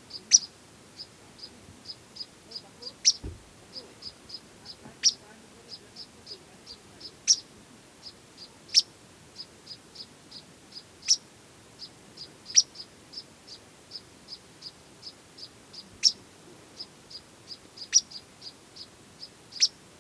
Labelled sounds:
Fire-tailed Sunbird (Aethopyga ignicauda)
- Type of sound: call